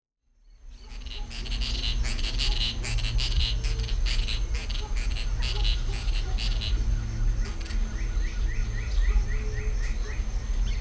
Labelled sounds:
Masked Tityra (Tityra semifasciata)
- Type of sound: call, song
- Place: Bocana de Puriscal, San José, Costa Rica
- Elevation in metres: 650
- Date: 2019-04-05 10:00